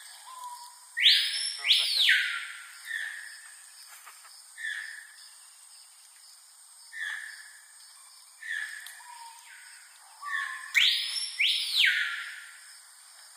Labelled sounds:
Screaming Piha (Lipaugus vociferans)
- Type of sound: song
- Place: Cristalino Jungle Lodge, MT, Brazil
- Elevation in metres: 260
- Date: 2017-08-25 17:00